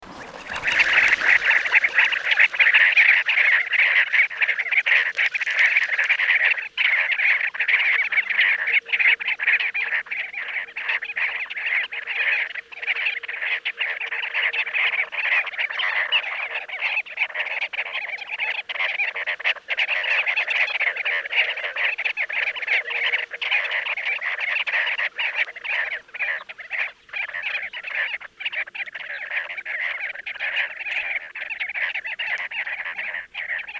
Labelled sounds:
Chestnut-bellied Sandgrouse (Pterocles exustus)
- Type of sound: call
- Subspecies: ellioti
- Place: Aledeghe WIldlife Reserve, Ethiopia
- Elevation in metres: 800
- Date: 2014-12-23 08:45
- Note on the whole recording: calls from a large flock flushing off of an open, overgrazed savanna